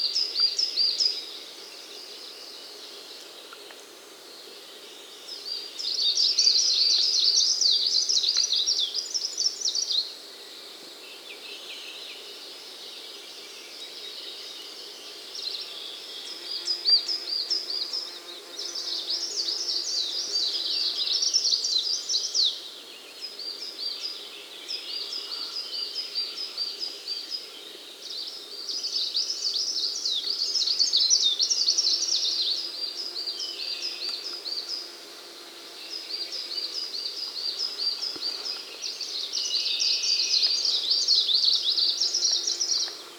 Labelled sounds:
Two-barred Warbler (Phylloscopus plumbeitarsus)